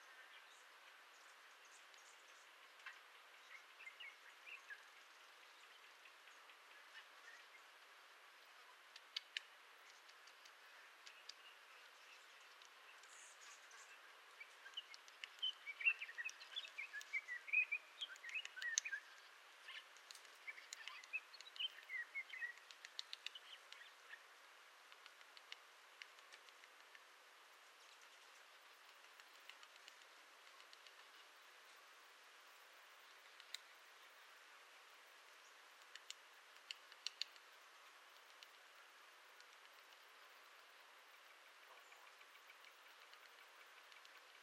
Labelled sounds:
Scott's Oriole (Icterus parisorum)
- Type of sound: subsong